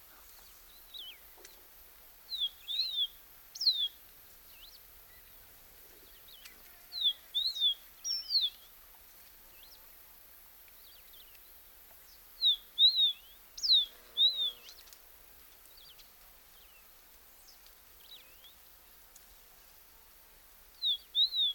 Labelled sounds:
Ibera Seedeater (Sporophila digiacomoi)
- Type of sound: song
- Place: San Ramon (near San Ramón), Mamore, Beni Department, Bolivia
- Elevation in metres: 140
- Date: 2023-02-11 10:58